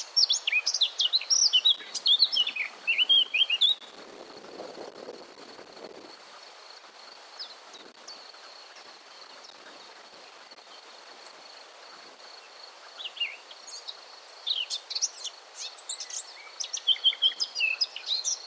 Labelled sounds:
Eurasian Blackcap (Sylvia atricapilla)
- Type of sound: song